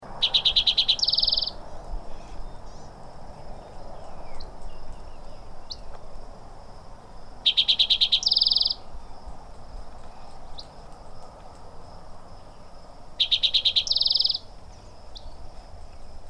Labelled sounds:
Spotted Towhee (Pipilo maculatus)
- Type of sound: song
- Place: Morefield CG, Mesa Verde Nat Park, Montezuma County, Colorado, United States
- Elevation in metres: 2300
- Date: 2014-06-02 19:37